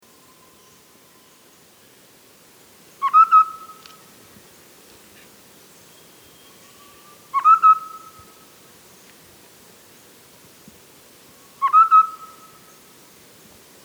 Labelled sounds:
Streak-breasted Scimitar Babbler (Pomatorhinus ruficollis)
- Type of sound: song
- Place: Sunderview, Eaglenest, Arunachal Pradesh, India
- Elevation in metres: 2400
- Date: 2019-04-23 09:00